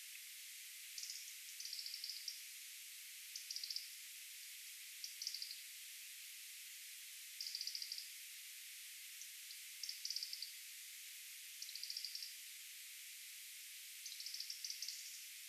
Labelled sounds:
European Robin (Erithacus rubecula)
- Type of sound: call